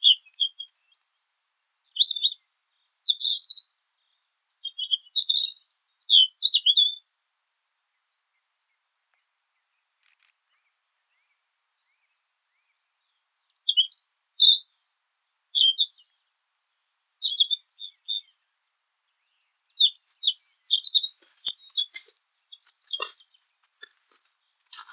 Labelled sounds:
European Robin (Erithacus rubecula)
- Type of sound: song